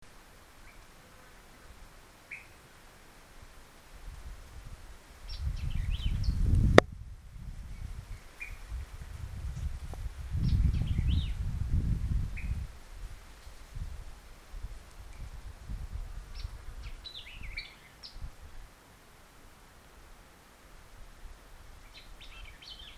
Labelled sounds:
White-eyed Vireo (Vireo griseus)
- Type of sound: song
- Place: Guanaja, Road to North-East Bight, Honduras
- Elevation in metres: 30
- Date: 2017-01-22 09:00